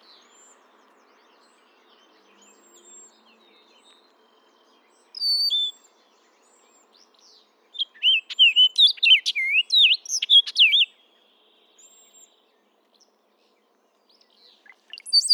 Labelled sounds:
Orchard Oriole (Icterus spurius)
- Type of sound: song